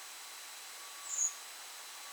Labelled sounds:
Redwing (Turdus iliacus)
- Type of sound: flight call, nocturnal flight call
- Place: Hov, Uppsala, Uppsala län, Sweden
- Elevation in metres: 30
- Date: 2021-09-27 03:54